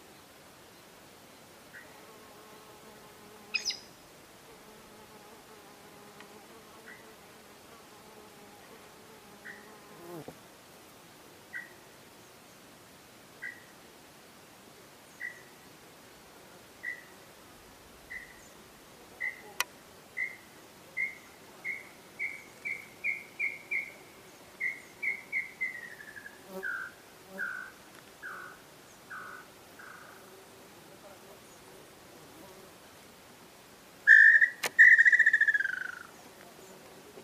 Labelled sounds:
Small-billed Tinamou (Crypturellus parvirostris)
- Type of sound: call, song
- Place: Fazenda São Miguel, Itajá, Goiás, Brazil
- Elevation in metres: 550
- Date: 2024-01-18 18:35